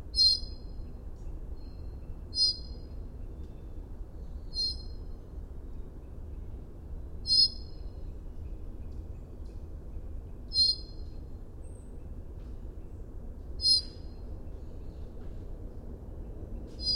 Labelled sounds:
Brown-backed Solitaire (Myadestes occidentalis)
- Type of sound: call